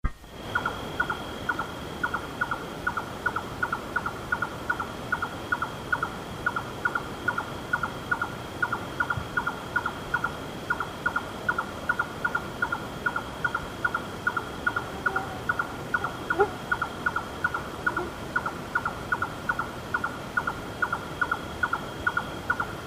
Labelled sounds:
Red-necked Nightjar (Caprimulgus ruficollis)
- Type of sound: song
- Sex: male
- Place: dehesa tornero, coria del río, sevilla, andalucía, Spain
- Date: 2015-06-24
- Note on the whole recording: Forest with open area near it. Filtered by my friend Jesús López. Bosque con áreas abiertas cerca. Filtrado por mi amigo Jesús López sin quien estos archivos no se hubieran podido subir